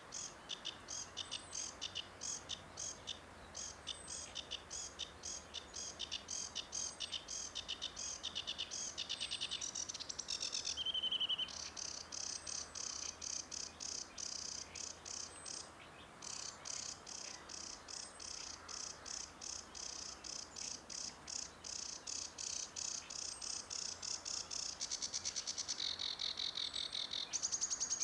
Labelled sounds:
Sedge Warbler (Acrocephalus schoenobaenus)
- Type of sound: song